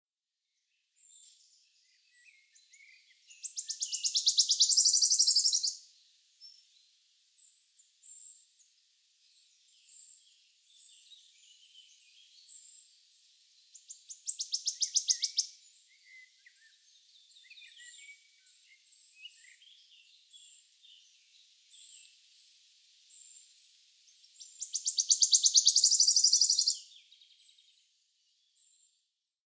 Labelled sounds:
Wood Warbler (Phylloscopus sibilatrix)
- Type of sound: song
- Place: Burgh-Haamstede, Schouwen-Duiveland, Zeeland, Netherlands
- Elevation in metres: 10
- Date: 2023-06-10 08:43